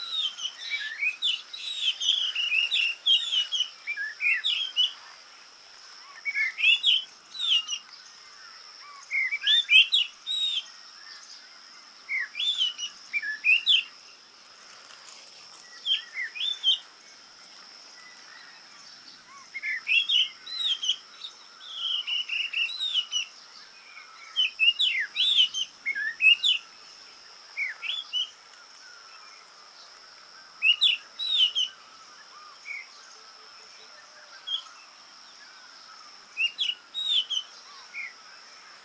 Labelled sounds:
Rufous-necked Laughingthrush (Pterorhinus ruficollis)